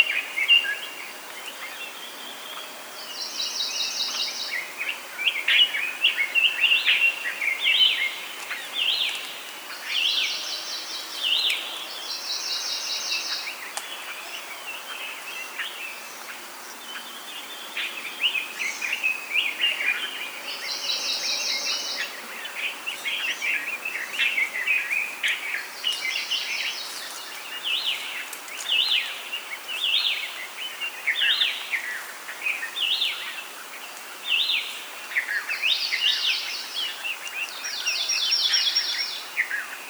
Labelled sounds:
Oahu Elepaio (Chasiempis ibidis)